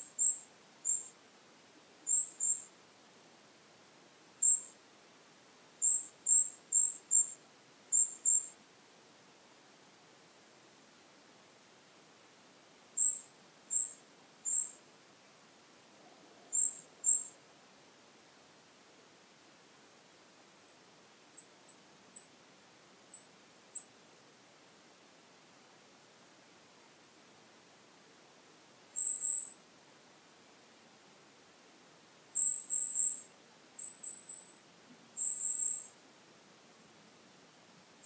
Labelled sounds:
Goldcrest (Regulus regulus)
- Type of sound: call